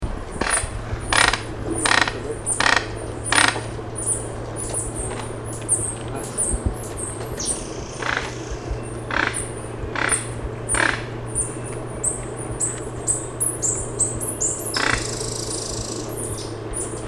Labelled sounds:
Plate-billed Mountain Toucan (Andigena laminirostris)
- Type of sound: call
- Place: Bellavista-Mindo road, Pichincha, Ecuador
- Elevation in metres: 1900
- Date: 2014-07-04 08:00